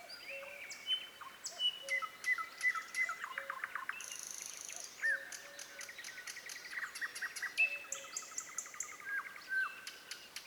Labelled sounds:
Thrush Nightingale (Luscinia luscinia)
- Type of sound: song